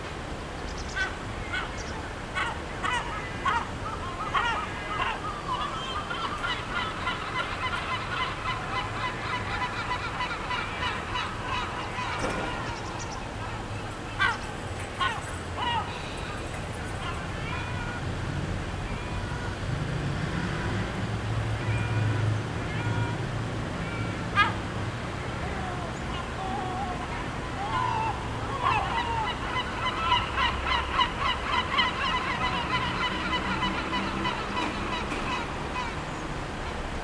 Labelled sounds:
Yellow-legged Gull (Larus michahellis)
- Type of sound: alarm call, call, flight call, long call
- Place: Genova, Città Metropolitana di Genova, Liguria, Italy
- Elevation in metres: 10
- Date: 2020-10-28 07:59